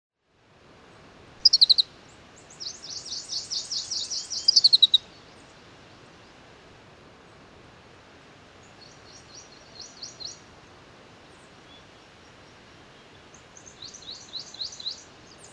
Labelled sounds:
Yellow-breasted Greenfinch (Chloris spinoides)
- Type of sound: call
- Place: Lidder Valley, upstream from Lidderwat, right bank, Jammu and Kashmir, India
- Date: 2019-06-22 6:46